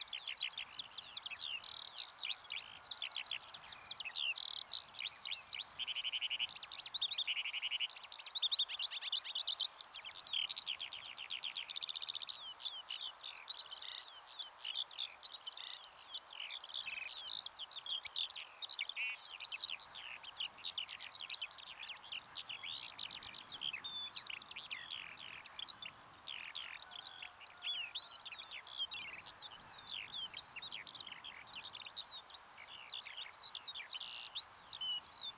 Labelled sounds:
Eurasian Skylark (Alauda arvensis)
- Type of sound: song